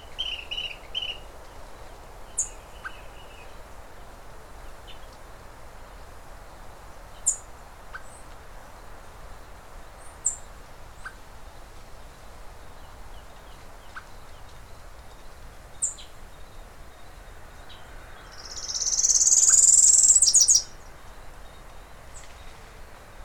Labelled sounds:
Tropical Parula (Setophaga pitiayumi)
- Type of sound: song